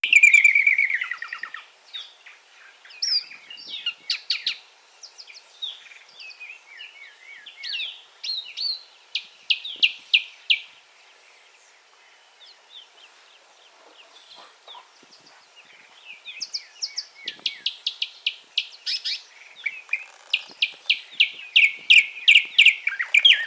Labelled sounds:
Moustached Grass Warbler (Melocichla mentalis)
- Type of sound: call, song
- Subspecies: amauroura
- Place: Kingfisher Picnic Site, Nairobi National Park, Nairobi County, Kenya
- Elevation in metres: 1700
- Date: 2022-04-25 11:57